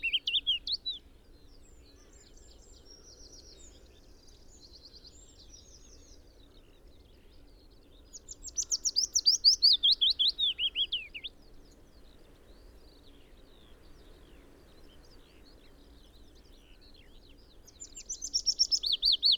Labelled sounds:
Willow Warbler (Phylloscopus trochilus)
- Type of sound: song